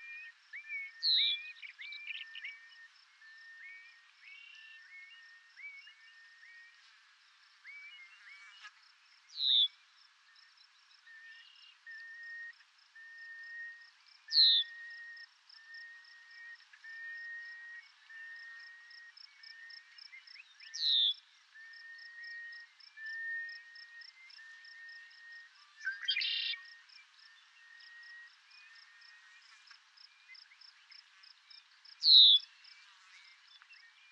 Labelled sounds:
Long-billed Curlew (Numenius americanus)